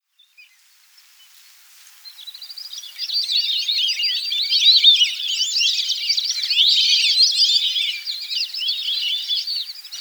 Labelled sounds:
White-faced Whistling Duck (Dendrocygna viduata)
- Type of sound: call
- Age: adult, juvenile
- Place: Nhacra, Oio, Guinea-Bissau
- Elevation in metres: 10
- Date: 2020-01-11 09:06